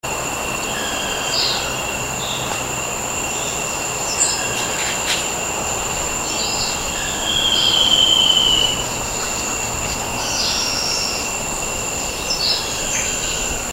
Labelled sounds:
Northern Bentbill (Oncostoma cinereigulare)
- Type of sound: song
- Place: Carara National Park, Puntarenas Province, Costa Rica
- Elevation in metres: 20
- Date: 2014-01-19 09:30